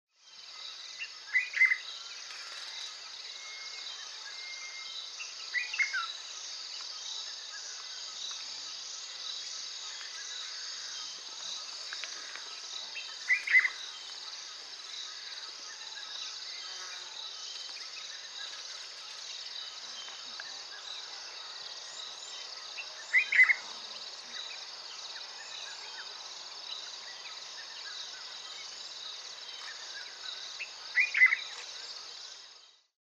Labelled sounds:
Dark-capped Bulbul (Pycnonotus tricolor)
- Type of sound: song